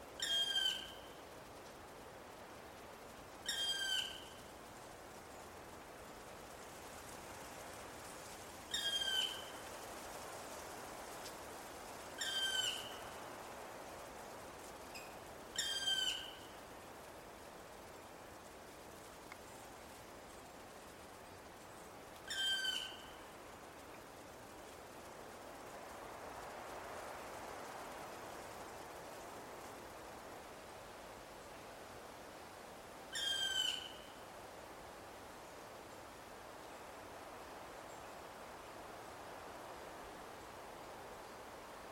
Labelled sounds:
Black Woodpecker (Dryocopus martius)
- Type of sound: call